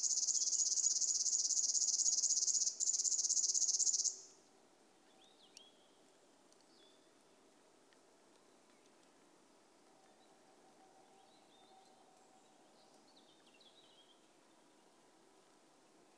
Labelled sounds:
River Warbler (Locustella fluviatilis)
- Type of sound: song